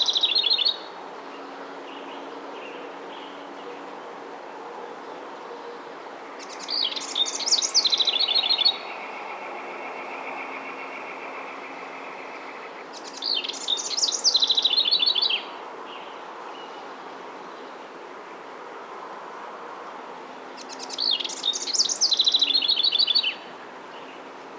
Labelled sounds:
House Wren (Troglodytes aedon)
- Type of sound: song